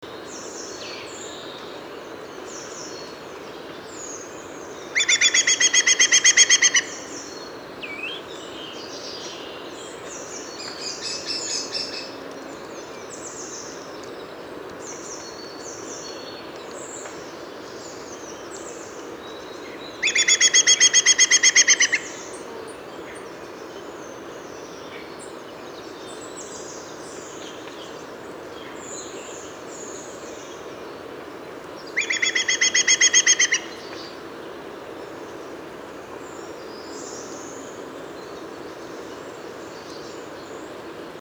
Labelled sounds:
Iberian Green Woodpecker (Picus sharpei)
- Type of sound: song
- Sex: male
- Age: adult
- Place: Opoul-Périllos, Pyrénées-Orientales, Languedoc-Roussillon, France
- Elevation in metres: 300
- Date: 2020-03-05 10:00